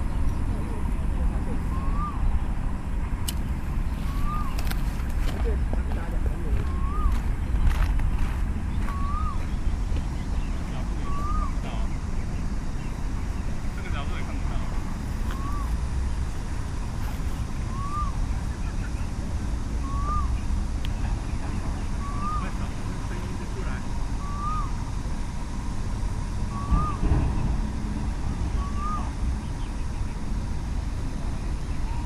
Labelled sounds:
Asian Koel (Eudynamys scolopaceus)
- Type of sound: call